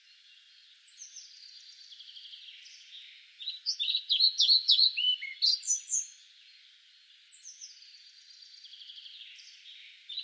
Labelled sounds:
European Pied Flycatcher (Ficedula hypoleuca)
- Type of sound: song